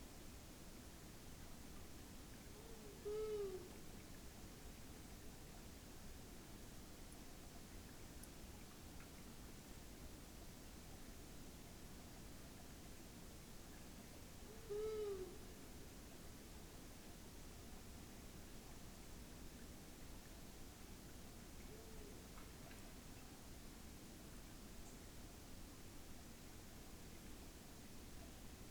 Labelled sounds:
Long-eared Owl (Asio otus)